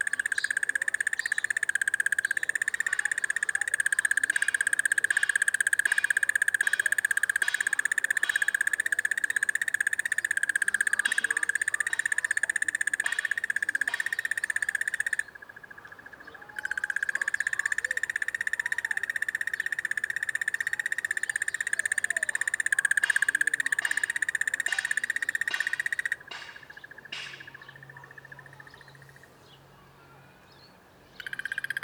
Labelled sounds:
Crested Barbet (Trachyphonus vaillantii)
- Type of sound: song